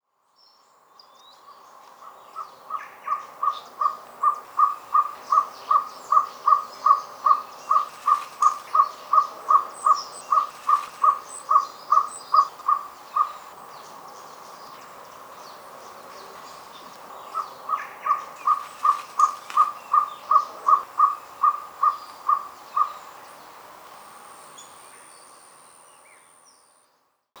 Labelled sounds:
Slaty-tailed Trogon (Trogon massena)
- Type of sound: song
- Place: Pipeline-road, Gamboa, Panama
- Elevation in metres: 50
- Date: 2023-12-18 08:11